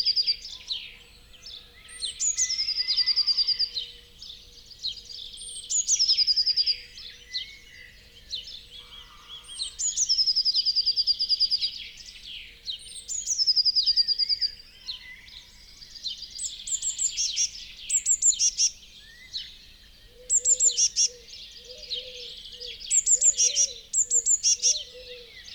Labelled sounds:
Eurasian Blue Tit (Cyanistes caeruleus)
- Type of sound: song